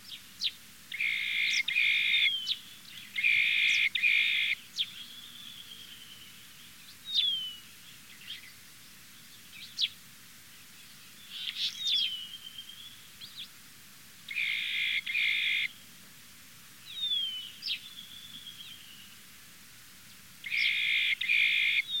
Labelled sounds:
Northern Fiscal (Lanius humeralis)
- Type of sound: call, song
- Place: Kisongo, Arusha, Tanzania
- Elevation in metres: 1400
- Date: 2011-11-22 06:30
- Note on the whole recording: Nasal wideband "song" or call, double-stroke, end of recording a Rattling cisticola singing